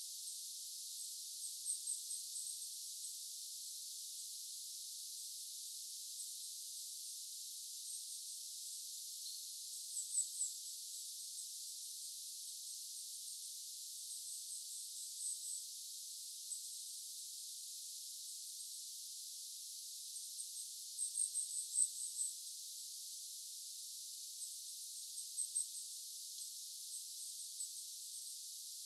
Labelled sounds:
Goldcrest (Regulus regulus)
- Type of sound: call